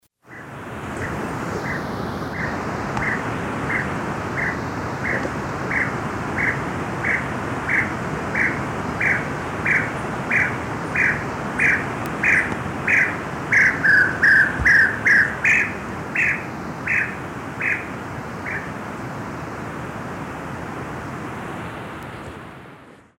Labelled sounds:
Tawny-breasted Tinamou (Nothocercus julius)
- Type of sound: song
- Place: Carchi: Páramo El Angel 3 km SE El Moran, Ecuador
- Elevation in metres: 3600
- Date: 1996-05-26 6:30